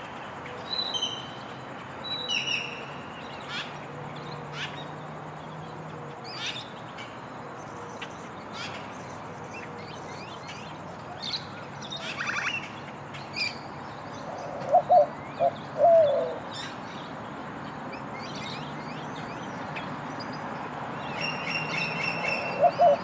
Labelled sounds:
Rosy-faced Lovebird (Agapornis roseicollis)
- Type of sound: call